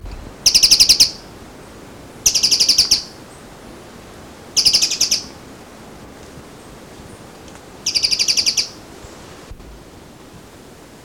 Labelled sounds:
Silvery-fronted Tapaculo (Scytalopus argentifrons)
- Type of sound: call
- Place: Monteverde, Alajuela, Costa Rica
- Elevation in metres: 1200
- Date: 1991-12-25 10:00
- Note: ID certainty 100%. (Archiv. tape 21 side A track 21 seq. A)